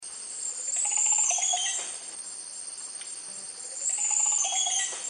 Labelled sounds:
Green Oropendola (Psarocolius viridis)
- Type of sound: song
- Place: Ome Ecological Station, Purite River, Amazonas dep. 70 Km N of Leticia, Colombia
- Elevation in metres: 110
- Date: 2009-07-01 08:30